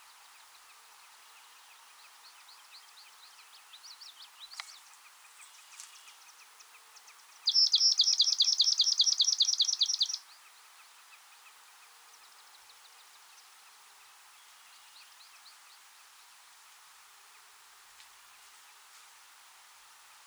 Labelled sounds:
Swamp Sparrow (Melospiza georgiana)
- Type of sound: song